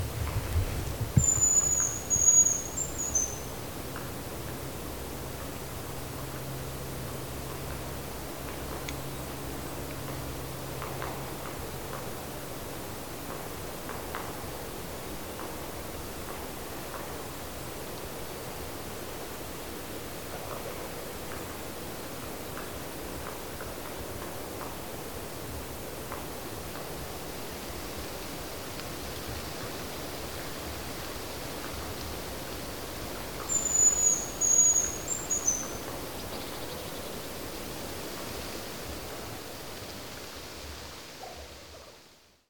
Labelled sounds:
Hazel Grouse (Tetrastes bonasia)
- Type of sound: song